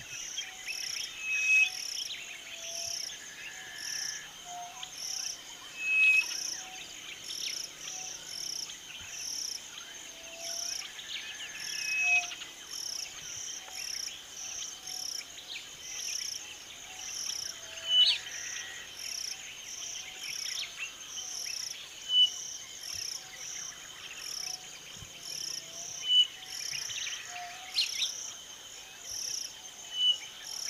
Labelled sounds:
Violet-backed Starling (Cinnyricinclus leucogaster)
- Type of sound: call